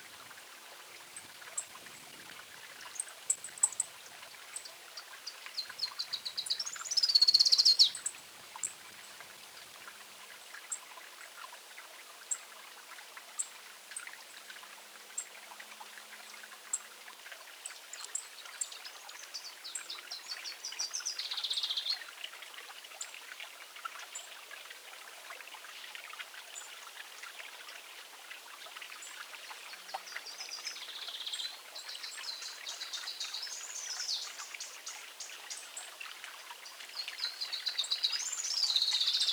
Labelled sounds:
Black-crested Warbler (Myiothlypis nigrocristata)